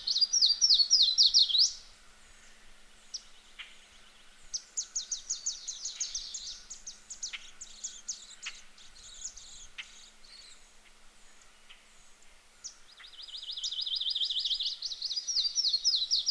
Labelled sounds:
Yellow-throated Warbler (Setophaga dominica)